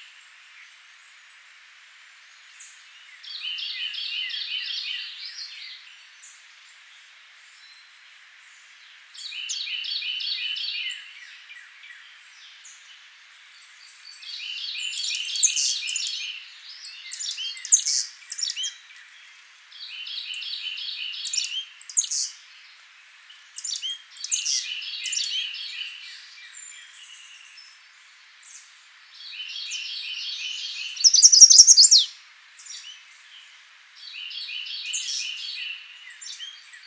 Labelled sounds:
Chestnut-sided Warbler (Setophaga pensylvanica)